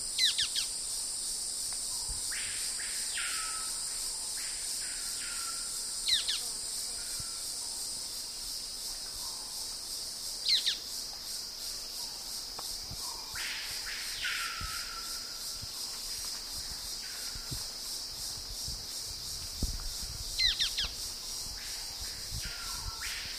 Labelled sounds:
Amazonian Streaked Antwren (Myrmotherula multostriata)